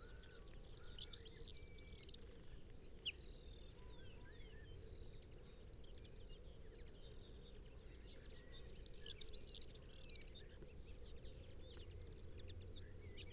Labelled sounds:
Corn Bunting (Emberiza calandra)
- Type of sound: song